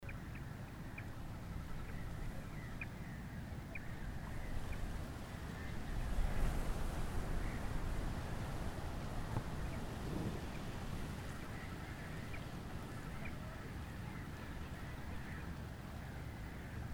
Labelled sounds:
Silvery Grebe (Podiceps occipitalis)
- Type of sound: call
- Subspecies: occipitalis
- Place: Lagunas Sanitarias de General Pico, Maraco, La Pampa, Argentina
- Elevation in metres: 120
- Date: 2011-11-09 16:55